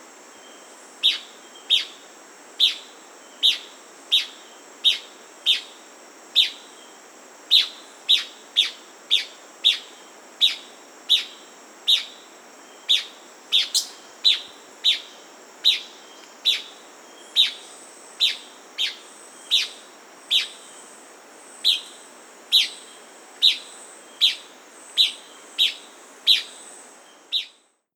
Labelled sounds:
Dull-mantled Antbird (Sipia laemosticta)
- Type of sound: call
- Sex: male
- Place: Ibe Igar trail, Nusagandi, Panama
- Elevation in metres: 340
- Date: 2019-02-02 17:00
- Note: same ind. as XC456883